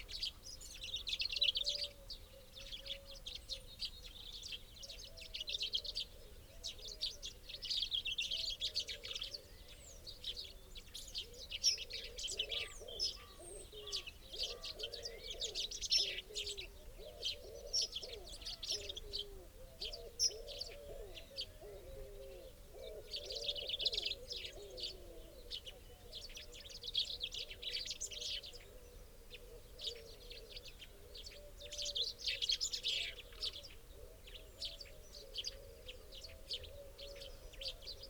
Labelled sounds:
Eurasian Tree Sparrow (Passer montanus)
- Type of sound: call